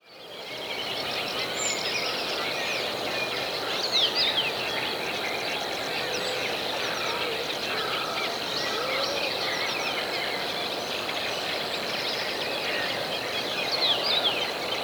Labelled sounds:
Savi's Warbler (Locustella luscinioides)
- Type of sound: song
- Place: Viikki-Vanhankaupunginlahti, Helsinki, Uusimaa, Finland
- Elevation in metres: 0
- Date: 2022-06-07 04:20